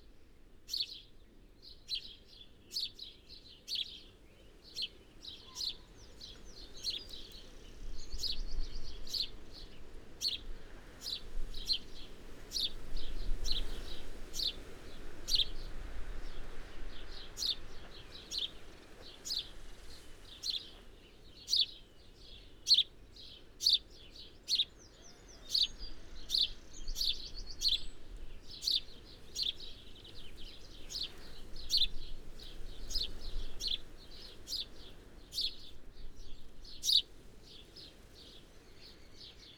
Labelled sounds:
House Sparrow (Passer domesticus)
- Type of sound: song